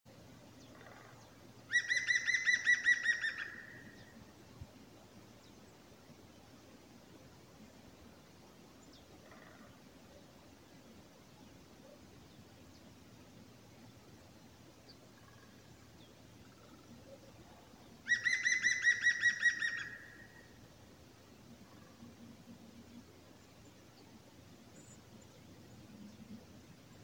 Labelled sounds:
European Green Woodpecker (Picus viridis)
- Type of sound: song
- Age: adult
- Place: Kopačevo, Općina Bilje, Osijek-Baranja County, Croatia
- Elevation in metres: 80
- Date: 2022-01-25 11:30
- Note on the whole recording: same bird as XC698786